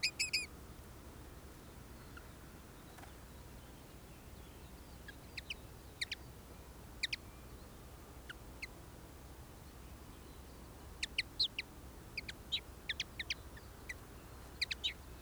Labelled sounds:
Common Linnet (Linaria cannabina)